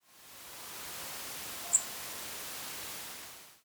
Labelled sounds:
Song Thrush (Turdus philomelos)
- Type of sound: nocturnal flight call
- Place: Urbanização Mato Santo Espírito, Tavira, Faro, Portugal
- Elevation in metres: 30
- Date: 2020-10-16 05:29